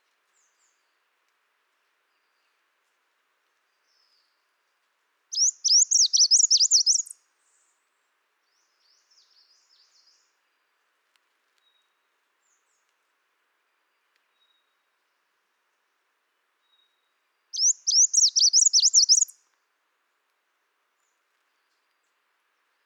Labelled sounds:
Hartert's Leaf Warbler (Phylloscopus goodsoni)